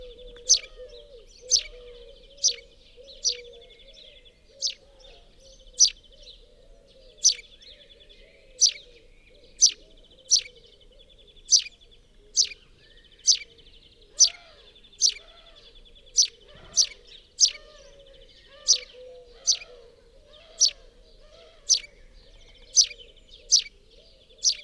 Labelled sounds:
Eurasian Tree Sparrow (Passer montanus)
- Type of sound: call
- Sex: male
- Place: Ryedale District (near Helperthorpe), North Yorkshire, England, United Kingdom
- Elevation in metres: 80
- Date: 2014-04-28 05:52
- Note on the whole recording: Tree sparrow ... not filtered ... parabolic